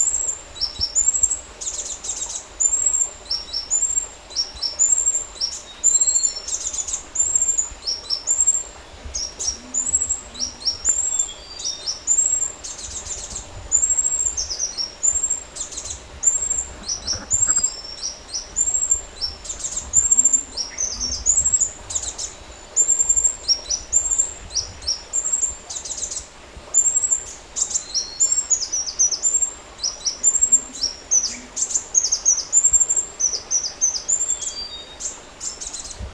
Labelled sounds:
Black-throated Sunbird (Aethopyga saturata)
- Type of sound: song